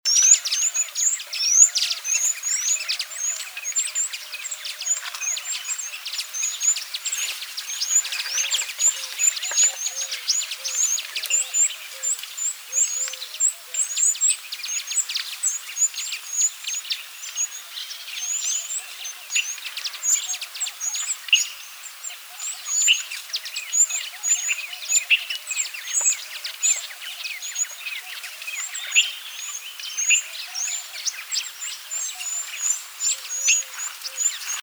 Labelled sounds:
Small Minivet (Pericrocotus cinnamomeus)
- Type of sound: call
- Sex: female, male
- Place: North of Siyana, Rajasthan, India
- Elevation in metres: 280
- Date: 2014-01-17 07:45
- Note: Calls from a flock of perhaps 15 birds - same flock as XC165845